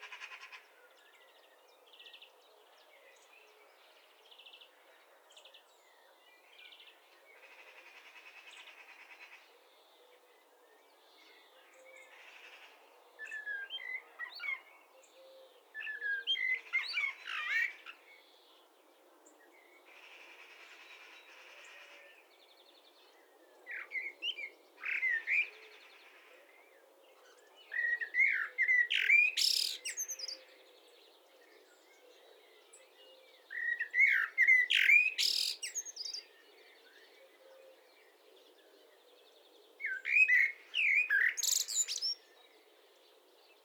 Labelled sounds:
Common Blackbird (Turdus merula)